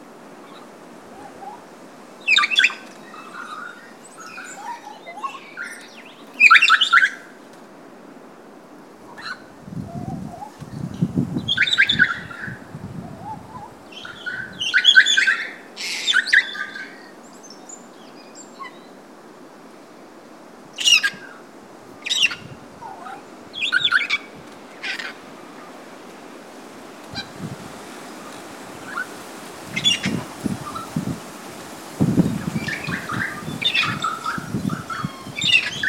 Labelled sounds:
New Zealand Kaka (Nestor meridionalis)